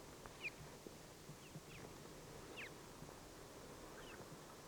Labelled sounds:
Mongolian Finch (Bucanetes mongolicus)
- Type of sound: alarm call, flight call
- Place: Chandmani, Khovd, Mongolia
- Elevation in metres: 3000
- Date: 2022-08-27 10:00